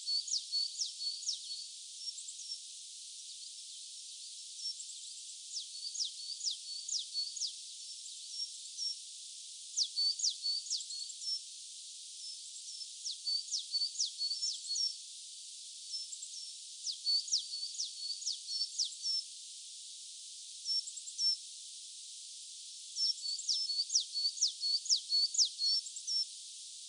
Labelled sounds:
Coal Tit (Periparus ater)